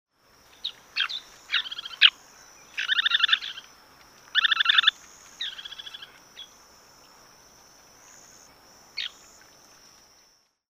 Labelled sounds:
Semipalmated Sandpiper (Calidris pusilla)
- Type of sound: call
- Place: Merritt Island NWR, Pumphouse Road, Brevard County, Florida, United States
- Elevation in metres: 0
- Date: 2018-05-10 07:46